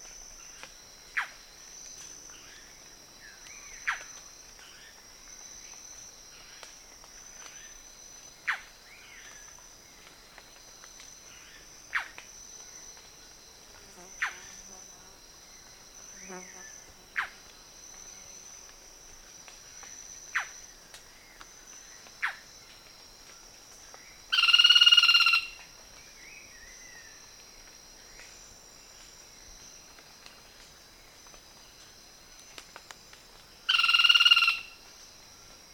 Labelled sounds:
Chestnut-crowned Foliage-gleaner (Automolus rufipileatus)